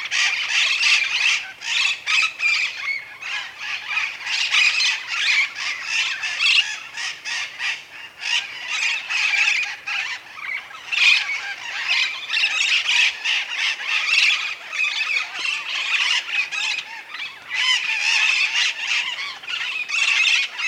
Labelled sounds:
Slender-billed Parakeet (Enicognathus leptorhynchus)